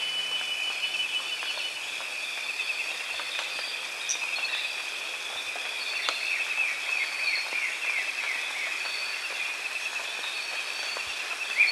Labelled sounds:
East Amazonian Fire-eye (Pyriglena leuconota)